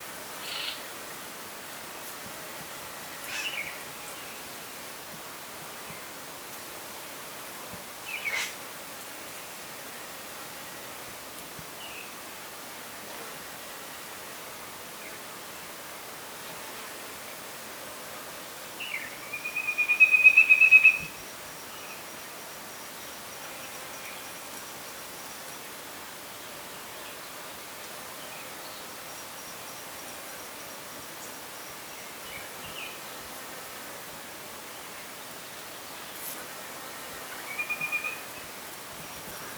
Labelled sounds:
Mauritius Cuckooshrike (Lalage typica)
- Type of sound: call, song
- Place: Black River Gorges National Park, Savanne, Mauritius
- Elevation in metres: 550
- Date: 2014-11-12 12:30
- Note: Pishing used Zoom H2n (LoCut, 24/96) Audacity (Highpass filter set at 1000Hz/6dB ; amplification with peak at -6dB)